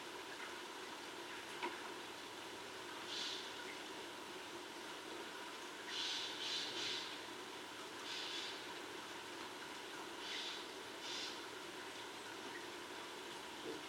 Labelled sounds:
Eurasian Jay (Garrulus glandarius)
- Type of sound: alarm call, call
- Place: Edsgatan, Karlstad, Värmlands län, Sweden
- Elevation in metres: 60
- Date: 2020-10-11 07:00